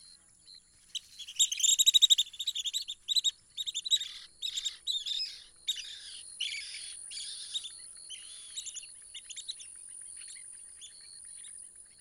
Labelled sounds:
Long-billed Dowitcher (Limnodromus scolopaceus)
- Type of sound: alarm call
- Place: Privanzas Los Mochis Ahome, Sinaloa, Mexico
- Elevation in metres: 10
- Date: 2019-08-03 07:30